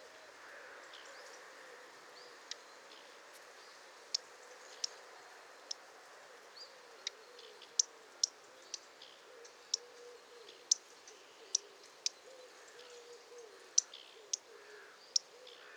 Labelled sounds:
Common Grasshopper Warbler (Locustella naevia)